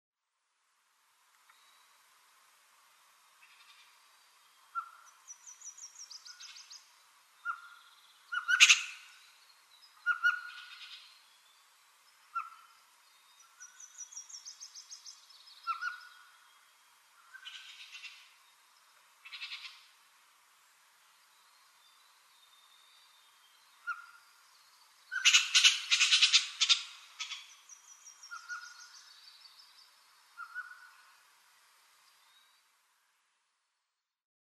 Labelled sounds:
Canada Jay (Perisoreus canadensis)
- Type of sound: call
- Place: Parc national des Grands-Jardins, Charlevoix, Québec, Canada
- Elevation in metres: 780
- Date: 2012-07-08 04:50
- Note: One adult perched at the top of a Black spruce with three fledglings hiding nearby (alarm or contact calls). Habitat: edge of mature coniferous forest